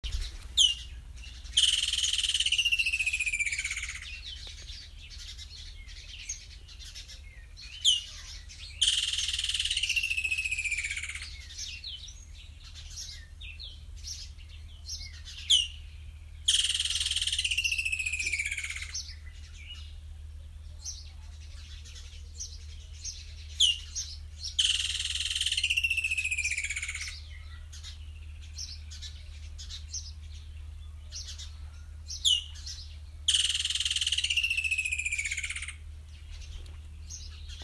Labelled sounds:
Woodland Kingfisher (Halcyon senegalensis)
- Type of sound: song
- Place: Cullinan, Pretoria, Gauteng, South Africa
- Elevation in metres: 1300
- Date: 2017-11-27 10:00